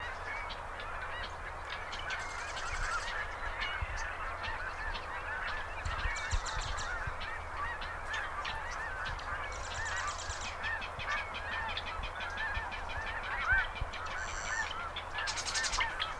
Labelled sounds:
Ridgway's Rail (Rallus obsoletus)
- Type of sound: call
- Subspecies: yumanensis
- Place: Salton Sea, CA, United States
- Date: 2007-02-14 07:35
- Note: ID certainty 70%. (Archiv. tape 500 side A track 32 seq. B)